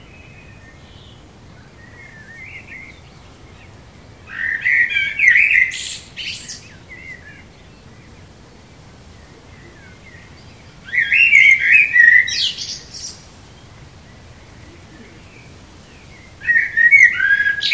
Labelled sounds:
Common Blackbird (Turdus merula)
- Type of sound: song